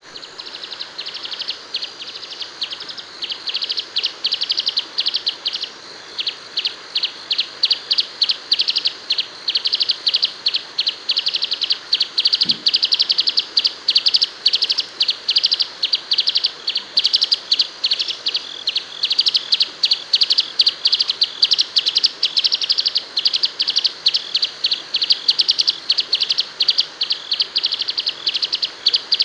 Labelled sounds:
Streaked Spiderhunter (Arachnothera magna)
- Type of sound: alarm call
- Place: Phong Nha-Ke Bang National Park, Bo Trach District, Quang Binh province, Vietnam
- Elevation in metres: 260
- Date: 2013-01-13 17:05